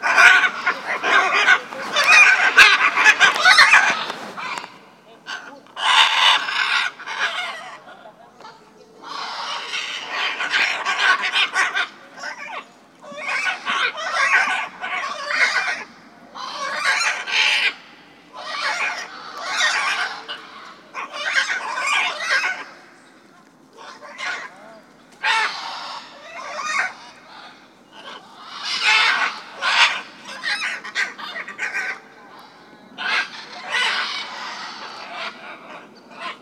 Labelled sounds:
Scarlet Macaw (Ara macao)
- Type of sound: call